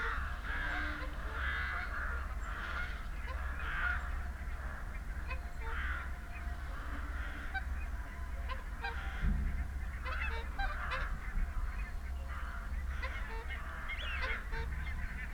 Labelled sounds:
Rook (Corvus frugilegus)